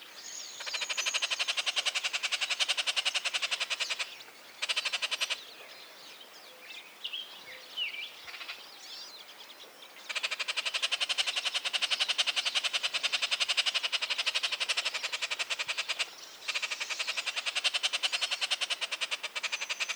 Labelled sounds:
Bullock's Oriole (Icterus bullockii)
- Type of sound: rattle